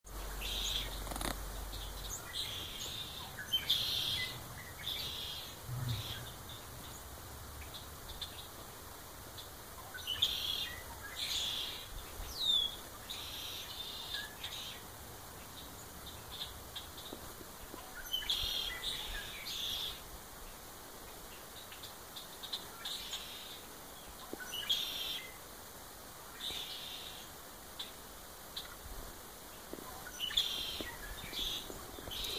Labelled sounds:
Red-winged Blackbird (Agelaius phoeniceus)
- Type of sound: song
- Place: Silver City, Grant County, New Mexico, United States
- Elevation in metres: 1400
- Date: 2016-02-15 16:00
- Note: High-pitched note and song belonging to Red-winged Blackbird